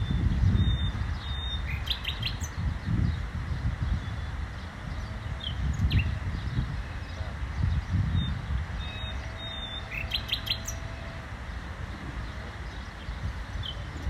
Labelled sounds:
Common Nightingale (Luscinia megarhynchos)
- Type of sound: song